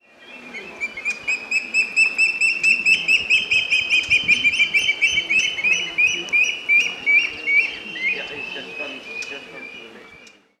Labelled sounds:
Senegal Thick-knee (Burhinus senegalensis)
- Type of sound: call
- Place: Hara Langano Lodge, Oromia, Ethiopia
- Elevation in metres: 1600
- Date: 2018-12-07 13:02